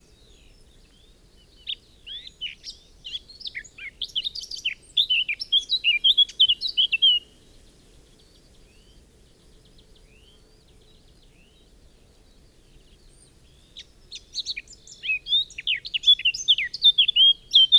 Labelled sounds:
Eurasian Blackcap (Sylvia atricapilla)
- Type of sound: song
- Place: Ryedale District (near West Heslerton), North Yorkshire, England, United Kingdom
- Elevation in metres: 170
- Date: 2016-06-24 07:32